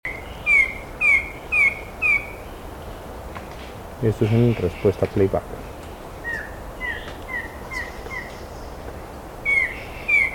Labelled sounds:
Uniform Antshrike (Thamnophilus unicolor)
- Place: PNN Cueva de los Guácharos, Colombia
- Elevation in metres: 1810
- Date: 2001-01-11